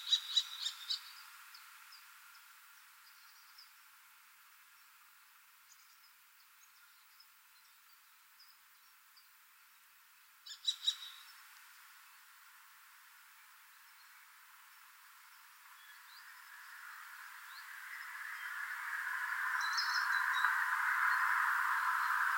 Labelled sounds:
Common Kestrel (Falco tinnunculus)
- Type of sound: call